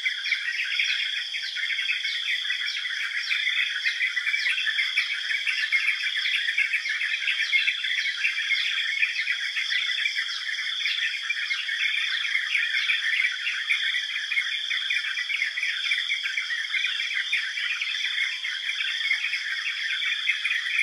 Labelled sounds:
Yellow-vented Bulbul (Pycnonotus goiavier)